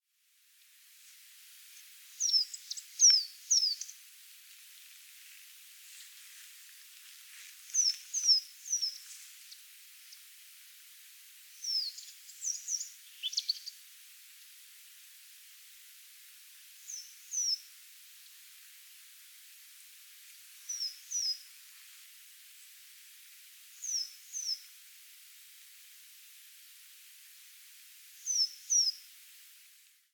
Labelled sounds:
Chestnut-rumped Thornbill (Acanthiza uropygialis)
- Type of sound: call
- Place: Flinders Ranges National Park (near Blinman), South Australia, Australia
- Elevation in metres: 300
- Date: 2013-07-10 10:15
- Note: Recording modified slightly: high-pass filtering, noise removal, amplifying